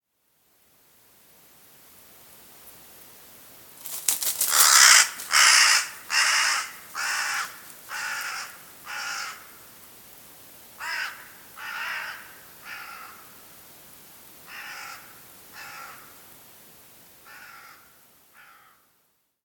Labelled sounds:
Carrion Crow (Corvus corone)
- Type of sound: alarm call
- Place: Cannock Chase, Staffordshire, England, United Kingdom
- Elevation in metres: 190
- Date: 2022-07-16 02:30